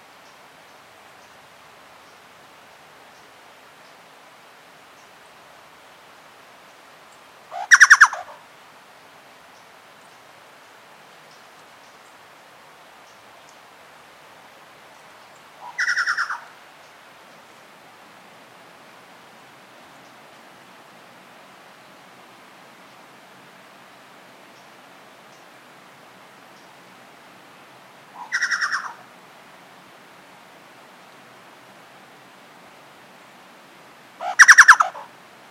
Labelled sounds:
Chucao Tapaculo (Scelorchilus rubecula)